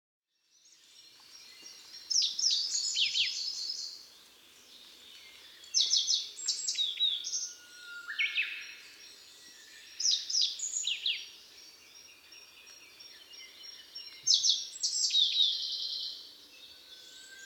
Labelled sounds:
Yellow Bunting (Emberiza sulphurata)
- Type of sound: song
- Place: Karuizawa forest, Nagano Prefecture, Japan
- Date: 2015-05-18 7:00